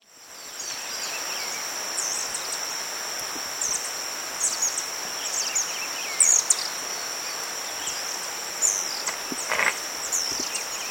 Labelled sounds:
Band-rumped Swift (Chaetura spinicaudus)
- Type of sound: flight call
- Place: Régina, Savane-Roche Virginie, French Guiana
- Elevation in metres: 20
- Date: 2019-08-15 13:30